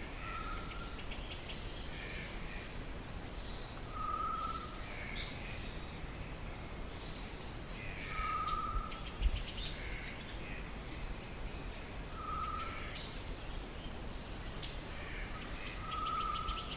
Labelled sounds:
Solitary Tinamou (Tinamus solitarius)
- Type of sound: song